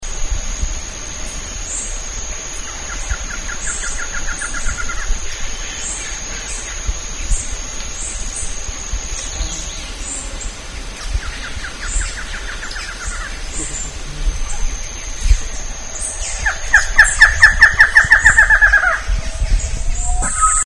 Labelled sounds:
Bar-crested Antshrike (Thamnophilus multistriatus)
- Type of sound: song
- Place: La Vega, Colombia
- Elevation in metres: 1500
- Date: 2009-07-03 02:00